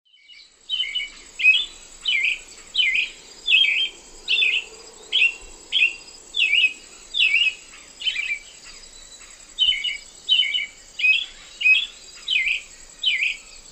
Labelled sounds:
Black-billed Thrush (Turdus ignobilis)
- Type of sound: song
- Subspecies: debilis
- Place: Sucumbíos: 'Sacha Lodge', n bank Río Napo, Ecuador
- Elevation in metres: 220